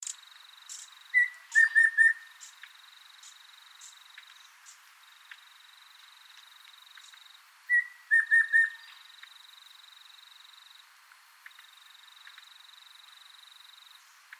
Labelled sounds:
Bay Antpitta (Grallaria capitalis)
- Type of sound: song
- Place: Bosque Shollet, Villa Rica-Oxapampa Road, Pasco, Peru
- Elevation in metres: 2400
- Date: 2015-06-06 15:30